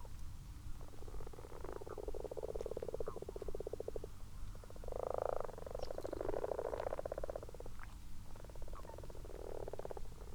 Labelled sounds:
Common Frog (Rana temporaria)
- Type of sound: advertisement call